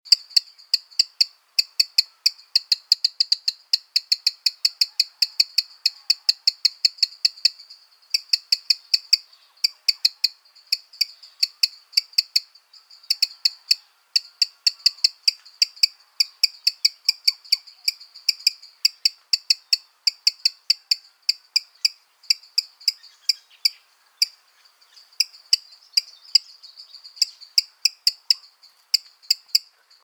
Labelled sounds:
Subdesert Brush Warbler (Nesillas lantzii)
- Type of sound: call
- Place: Berenty Private Reserve, spiny forest, Madagascar
- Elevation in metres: 120
- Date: 2012-11-06